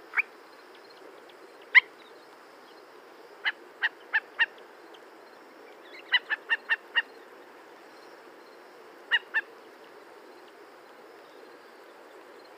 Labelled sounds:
Black-necked Stilt (Himantopus mexicanus)
- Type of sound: alarm call